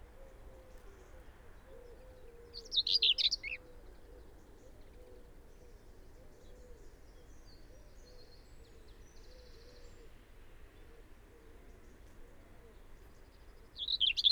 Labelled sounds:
Common Whitethroat (Curruca communis)
- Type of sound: song
- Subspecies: communis
- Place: Ryedale District (near Helperthorpe), North Yorkshire, England, United Kingdom
- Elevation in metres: 80
- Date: 2022-07-11 07:31